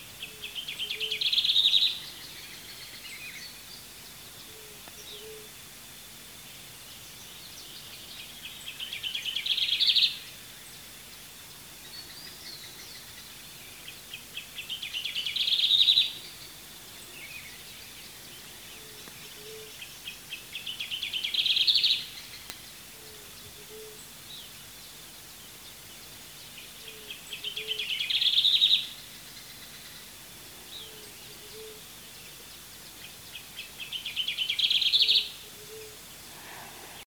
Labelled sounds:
Two-banded Warbler (Myiothlypis bivittata)
- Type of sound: song